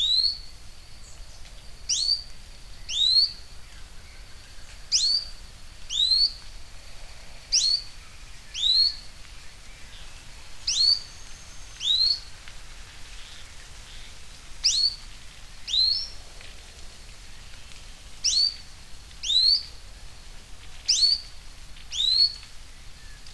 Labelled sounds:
Ochre-cheeked Spinetail (Synallaxis scutata)
- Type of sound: song